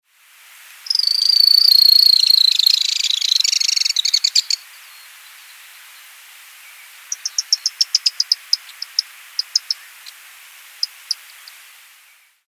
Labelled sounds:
Dusky-tailed Canastero (Pseudasthenes humicola)
- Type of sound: song
- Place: below Farellones, Region Metropolitana, Chile
- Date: 2003-10-14